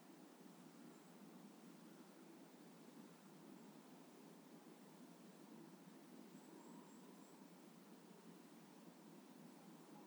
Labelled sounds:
Goldcrest (Regulus regulus)
- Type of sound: call